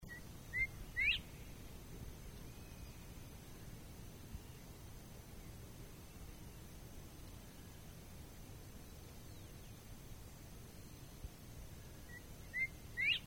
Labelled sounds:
Crested Bobwhite (Colinus cristatus)
- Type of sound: call
- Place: Reserva el Caduceo, San Martin (meta), Colombia
- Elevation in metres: 400
- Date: 2011-11-21 08:00